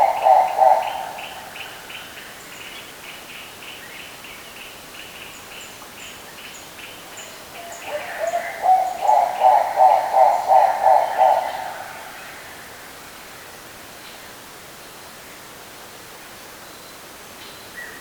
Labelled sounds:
Livingstone's Turaco (Tauraco livingstonii)
- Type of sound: song